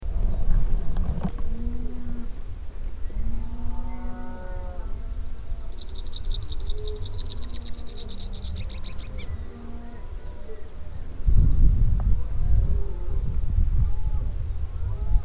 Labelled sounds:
Greater Yellow Finch (Sicalis auriventris)
- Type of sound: song
- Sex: male
- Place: Cerro Curamalal (Serranías de Ventania), Pdo. Saavedra, Pcia. Buenos Aires, Argentina
- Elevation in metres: 956
- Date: 2015-11-30 10:00
- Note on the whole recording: Sicalis holmbergi: Ind 3 BLL483-04. Lopez-Lanus (2017) A new species of Yellow-Finch (Thraupidae: Sicalis) from